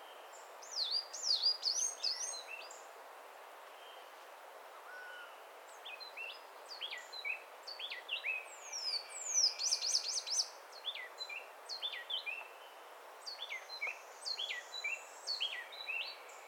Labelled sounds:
Choco Brushfinch (Atlapetes crassus)
- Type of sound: song